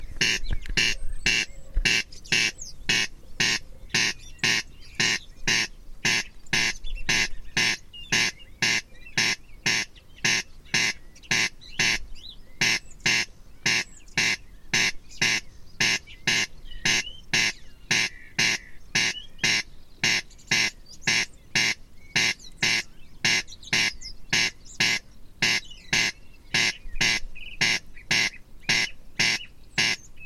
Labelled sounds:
Corn Crake (Crex crex)
- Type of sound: song
- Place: Inishbofin harbour, Galway, Galway, Ireland
- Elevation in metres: 10
- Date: 2014-05-22 04:00
- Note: This is the typical through-the-night 'high intensity' almost continuous craking of a male that, during daylight, leaves a short gap between each pair of 'crakes'